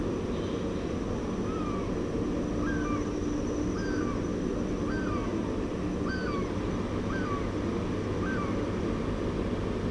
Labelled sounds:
Great Spotted Cuckoo (Clamator glandarius)
- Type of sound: nocturnal flight call
- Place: Plaça Vila VNG - Catalunya, Spain
- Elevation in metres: 20
- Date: 2021-03-02 22:09
- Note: Long series of wails NocMig in the Catalan Coast